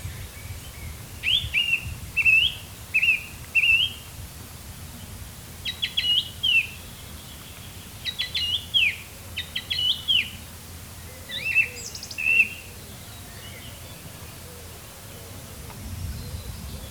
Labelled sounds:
Song Thrush (Turdus philomelos)
- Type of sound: song